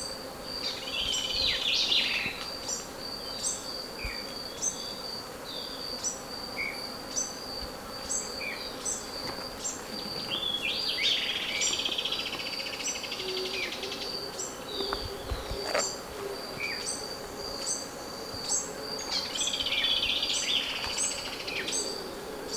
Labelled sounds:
Trilling Gnatwren (Ramphocaenus melanurus)